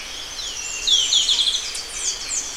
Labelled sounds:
Golden-faced Tyrannulet (Zimmerius chrysops)
- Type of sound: song
- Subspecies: chrysops
- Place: Finca Monteverde at Olinda II, Merida, Venezuela
- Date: 2000-07-26 06:30
- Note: ID certainty 100%. (Archiv. tape 112 side B track 5 seq. B)